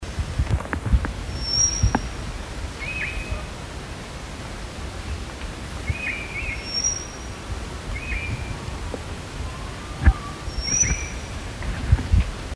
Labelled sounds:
Brown-winged Starling (Aplonis grandis)
- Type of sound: call
- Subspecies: macrura
- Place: Mt Austen, Guadalcanal, Solomon Islands
- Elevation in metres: 360
- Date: 2006-12-12 06:40
- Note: Also various unidentified. Tape ref. A 95-97